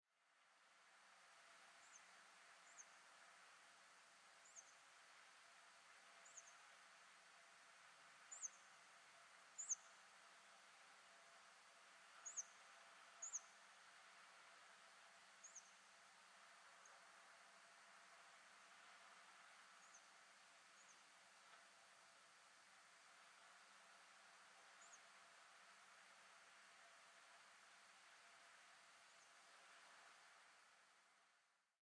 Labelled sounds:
Hawfinch (Coccothraustes coccothraustes)
- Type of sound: nocturnal flight call
- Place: Montsià (near Els Muntells), Tarragona, Catalunya, Spain
- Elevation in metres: 0
- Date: 2021-10-19 06:00